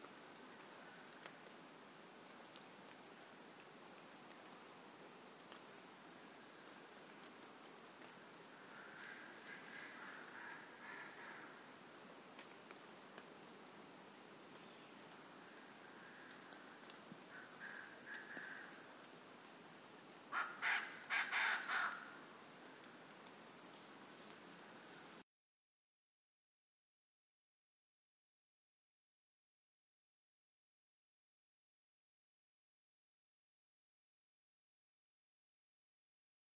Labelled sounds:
Koklass Pheasant (Pucrasia macrolopha)
- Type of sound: song